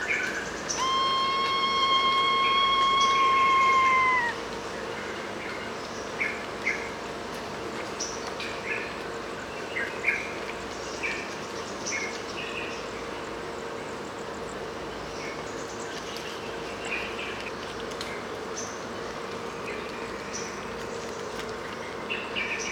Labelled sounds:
Philippine Megapode (Megapodius cumingii)
- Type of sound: song